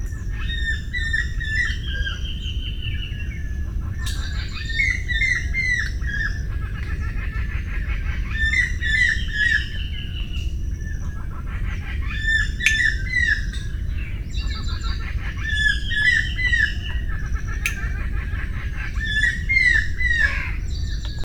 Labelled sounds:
Stork-billed Kingfisher (Pelargopsis capensis)
- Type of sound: call